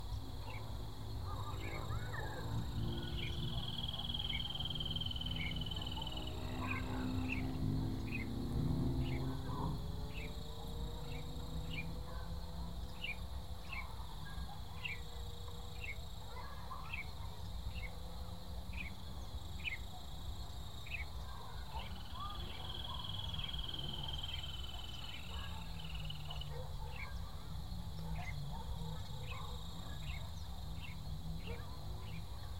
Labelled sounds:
Rufous-faced Crake (Laterallus xenopterus)
- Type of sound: song
- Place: Botucatu, São Paulo, Brazil
- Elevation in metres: 850
- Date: 2019-06-15 17:00